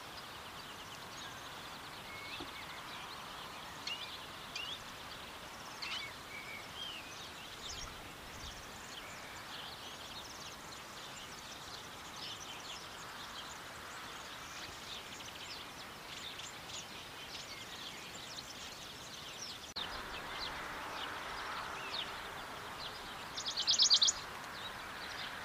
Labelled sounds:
Western Bonelli's Warbler (Phylloscopus bonelli)
- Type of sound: call, subsong
- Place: parque porzuna, mairena del aljarafe, sevilla, andalucía, Spain
- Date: 2015-05-05